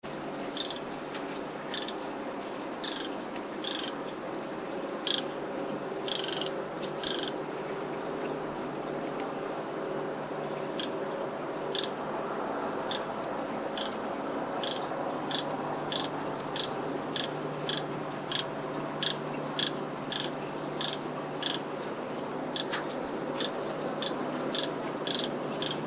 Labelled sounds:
Rufous Sabrewing (Pampa rufa)
- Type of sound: call
- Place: Finca El Pilar, hummingbird garden, Guatemala
- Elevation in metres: 1700
- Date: 2013-03-04 10:30